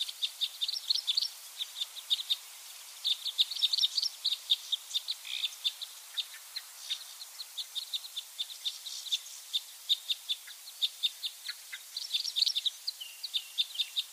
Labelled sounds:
Red Crossbill (Loxia curvirostra)